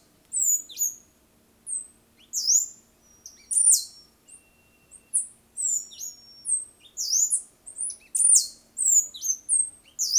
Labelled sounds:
Grey-browed Brushfinch (Arremon assimilis)